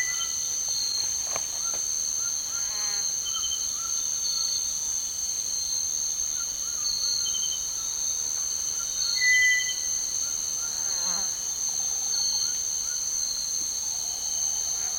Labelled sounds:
Cinereous Tinamou (Crypturellus cinereus)
- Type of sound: song